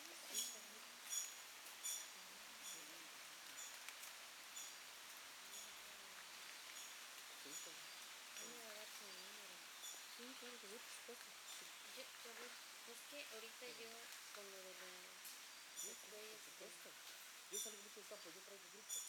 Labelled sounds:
Nava's Wren (Hylorchilus navai)
- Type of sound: call